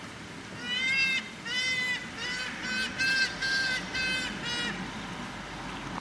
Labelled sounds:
Trumpeter Hornbill (Bycanistes bucinator)
- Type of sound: call
- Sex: male
- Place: East London, Amatole, Eastern Cape, South Africa
- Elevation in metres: 50
- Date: 2015-06-02 09:00
- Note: A single call sequence given from the top of a large fruiting tree in suburbia